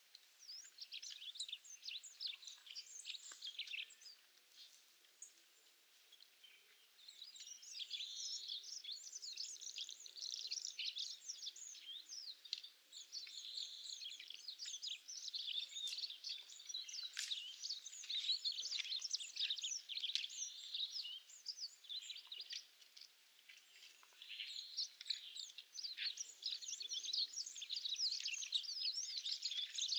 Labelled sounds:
Olive-backed Pipit (Anthus hodgsoni)
- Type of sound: subsong